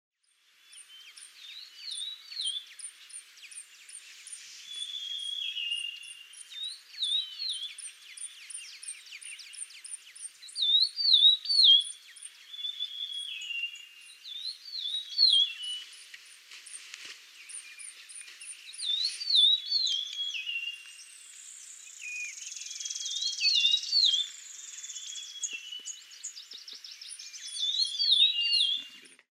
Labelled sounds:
Bar-throated Minla (Actinodura strigula)
- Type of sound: song
- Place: Upper Mandala road, Arrunachal Pradesh, India
- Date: 2018-04-05 09:00